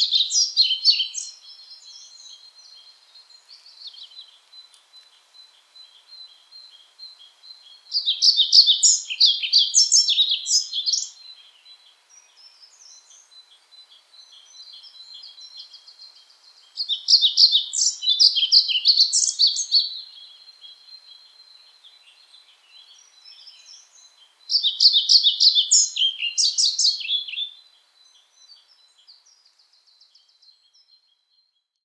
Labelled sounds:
European Pied Flycatcher (Ficedula hypoleuca)
- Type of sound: song